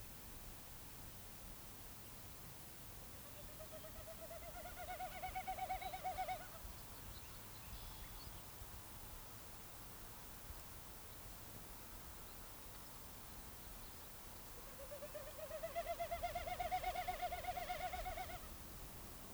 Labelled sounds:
Wilson's Snipe (Gallinago delicata)
- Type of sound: flight call